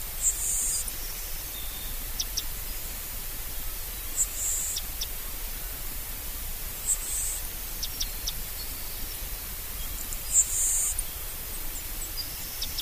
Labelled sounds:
Sedge Wren (Cistothorus stellaris)